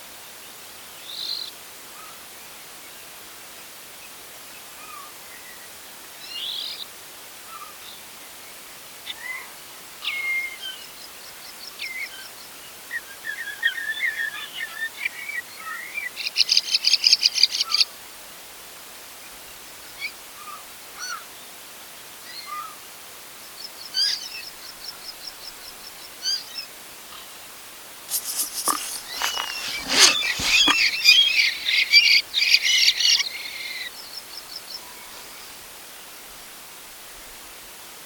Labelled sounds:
Common Starling (Sturnus vulgaris)